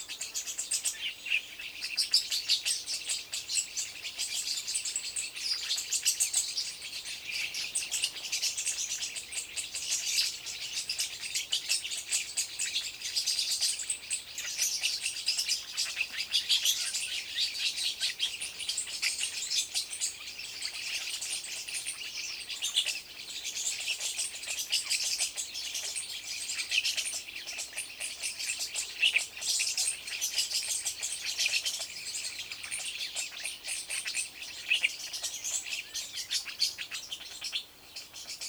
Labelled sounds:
Rosy Starling (Pastor roseus)